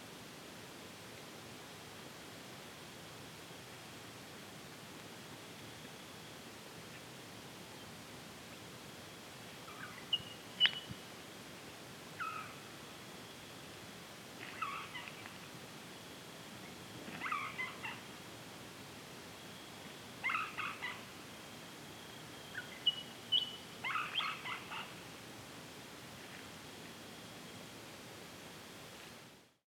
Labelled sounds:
Australian Owlet-nightjar (Aegotheles cristatus)
- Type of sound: song